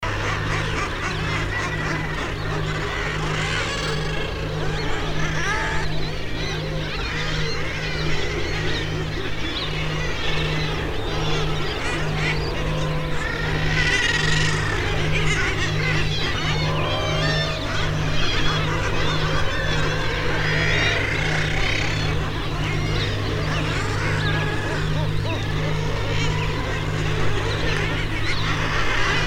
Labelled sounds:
Common Murre (Uria aalge)
- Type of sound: call
- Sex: female, male
- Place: Seahouses, Northumberland, England, United Kingdom
- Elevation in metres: 0
- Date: 2012-05-28 11:50
- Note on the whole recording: Guillemot colony atmosphere ... binaural recording with dummy head ... people ... boats ... etc